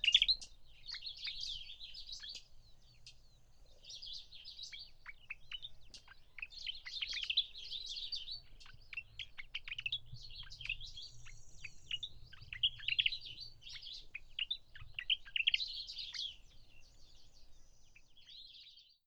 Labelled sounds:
Gray's Grasshopper Warbler (Helopsaltes fasciolatus)
- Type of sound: song